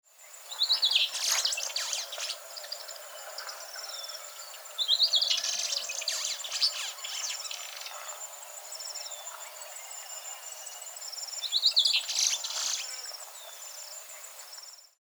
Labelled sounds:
Little Weaver (Ploceus luteolus)
- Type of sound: song
- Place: Ishasha, Queen Elizabeth National Park, Uganda
- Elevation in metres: 1000
- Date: 2015-03-02 15:14